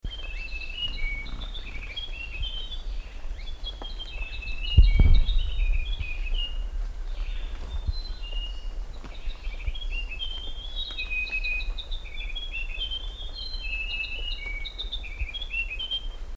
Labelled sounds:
Russet-crowned Warbler (Myiothlypis coronata)
- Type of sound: duet, song
- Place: Bellavista, Tandayapa, Ecuador
- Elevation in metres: 2300
- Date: 2005-03-05